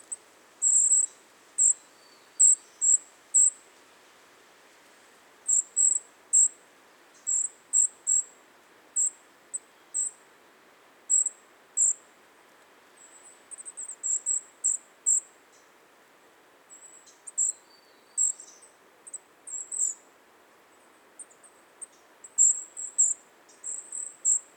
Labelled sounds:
Golden-crowned Kinglet (Regulus satrapa)
- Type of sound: call